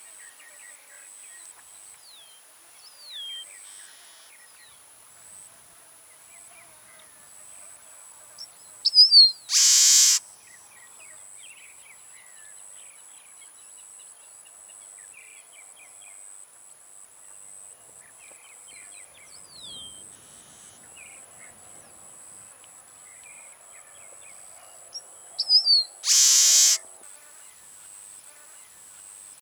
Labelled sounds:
Red-breasted Blackbird (Leistes militaris)
- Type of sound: song